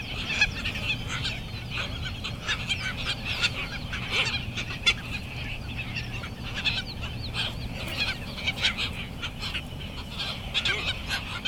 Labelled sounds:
Red-tailed Tropicbird (Phaethon rubricauda)